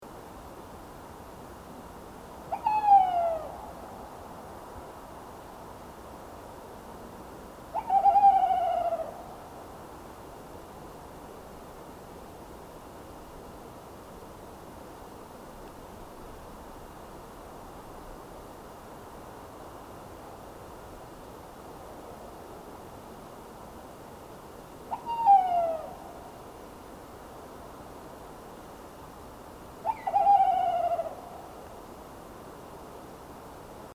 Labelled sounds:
Tawny Owl (Strix aluco)
- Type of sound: song
- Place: Enschede, Enschede, Overijssel, Netherlands
- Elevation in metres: 60
- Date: 2014-02-04 19:30